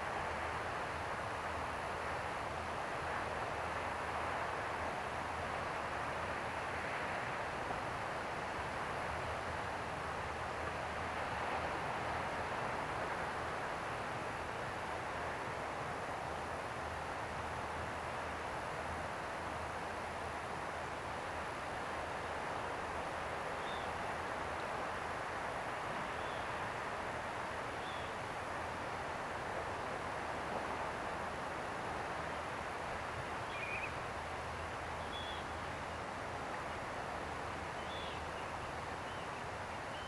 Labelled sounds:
Common Ringed Plover (Charadrius hiaticula)